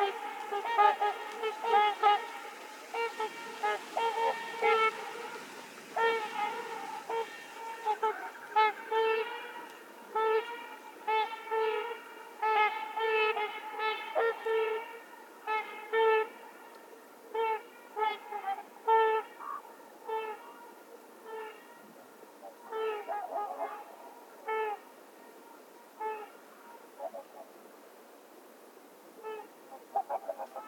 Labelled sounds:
Trumpeter Swan (Cygnus buccinator)